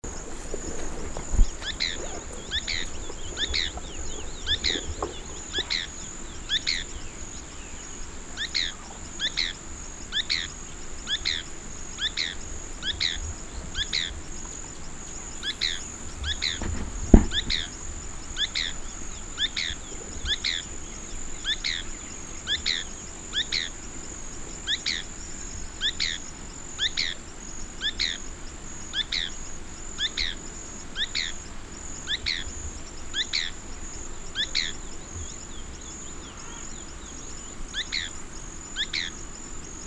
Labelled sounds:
Pale-breasted Spinetail (Synallaxis albescens)
- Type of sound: song
- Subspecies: inaequalis
- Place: Machadinho d'Oeste, Rondônia, Brazil
- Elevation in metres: 120
- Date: 2014-01-28 16:30